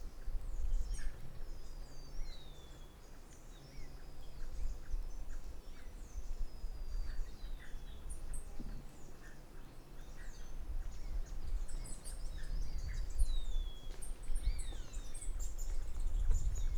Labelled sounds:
Blackish Tapaculo (Scytalopus latrans)